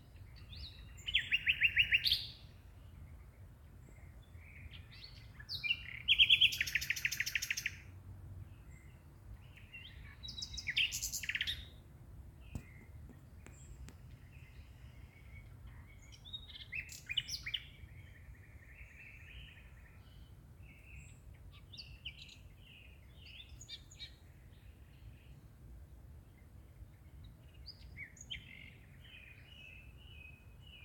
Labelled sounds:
Common Nightingale (Luscinia megarhynchos)
- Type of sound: song